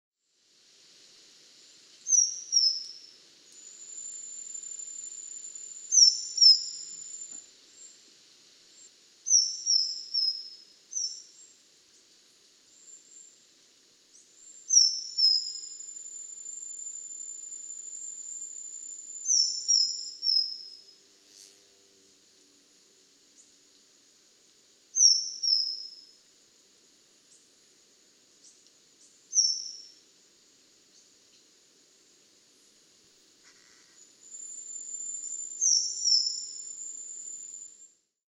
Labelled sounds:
Blue-backed Tanager (Cyanicterus cyanicterus)
- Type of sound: call
- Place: Mozeskreek area, W Suriname, Suriname
- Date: 2014-03-12 10:00